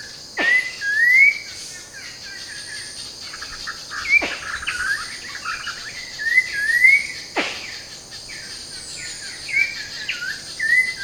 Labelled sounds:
Tanzanian Illadopsis (Illadopsis distans)
- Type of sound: song